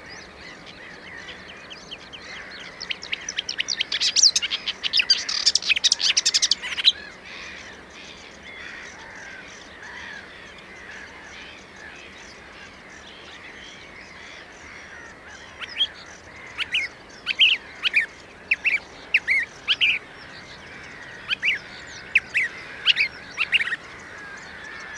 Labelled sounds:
Marsh Warbler (Acrocephalus palustris)
- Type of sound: song